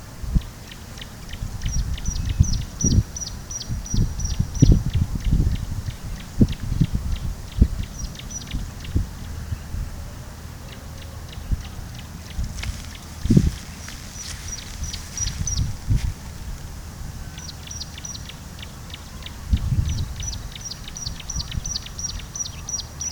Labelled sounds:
Tawny-flanked Prinia (Prinia subflava)
- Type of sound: song